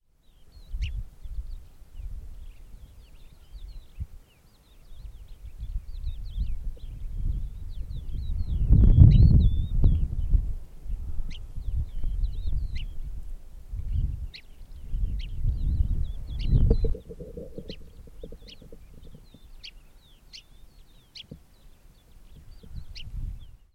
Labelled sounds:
Long-billed Pipit (Anthus similis)
- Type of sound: call
- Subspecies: decaptus
- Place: Fars Province, Iran
- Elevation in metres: 1800
- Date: 2017-02-12 11:00
- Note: Single bird calling from close to track from low shrub. Some wind distortion